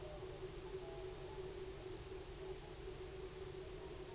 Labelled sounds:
Song Thrush (Turdus philomelos)
- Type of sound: nocturnal flight call
- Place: Tjele, Viborg Municipality, Central Denmark Region, Denmark
- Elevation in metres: 10
- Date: 2024-02-26 23:30